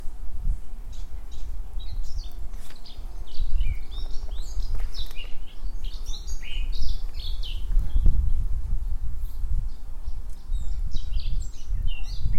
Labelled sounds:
Eurasian Blackcap (Sylvia atricapilla)
- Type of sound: call, song
- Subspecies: heineken
- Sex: male
- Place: Ricasa (Adeje), Tenerife, Canary Islands, Spain
- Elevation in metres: 140
- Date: 2019-04-13 15:30
- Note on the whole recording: Two birds calling/singing, one of them very close to my position. There are very few background sounds in this recording (one Canary Islands Chiffchaff and a motorcycle riding on a nearby road)